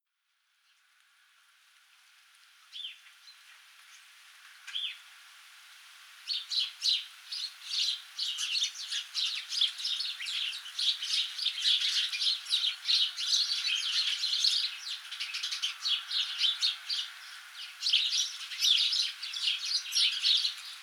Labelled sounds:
House Sparrow (Passer domesticus)
- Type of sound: call, song
- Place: Ten Boer, Ten Boer, Groningen, Netherlands
- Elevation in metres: 0
- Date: 2017-10-22 10:00
- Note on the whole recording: a constant present flock of House Sparrows (between 30-80 birds).. This day there were about 30-40 present